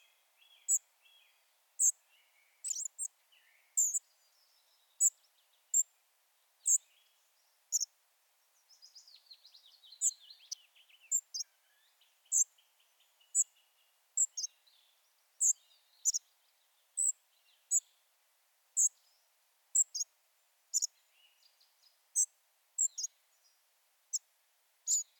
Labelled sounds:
Spotted Flycatcher (Muscicapa striata)
- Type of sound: song